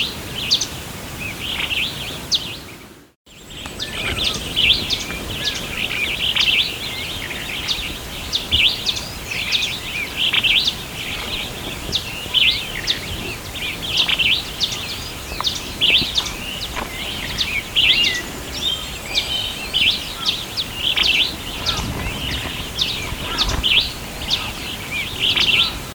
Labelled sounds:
Chilean Elaenia (Elaenia chilensis)
- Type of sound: dawn song